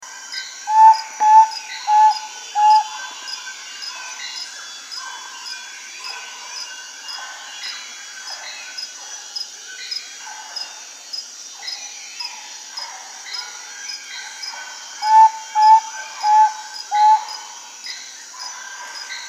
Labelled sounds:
Alta Floresta Antpitta (Hylopezus whittakeri)
- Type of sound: song
- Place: Cristalino Jungle Lodge, MT, Brazil
- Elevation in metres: 250
- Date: 2009-09-16 06:10